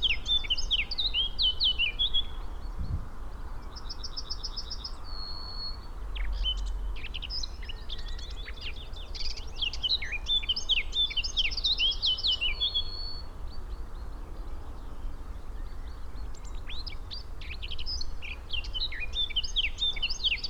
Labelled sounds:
Eurasian Blackcap (Sylvia atricapilla)
- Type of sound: song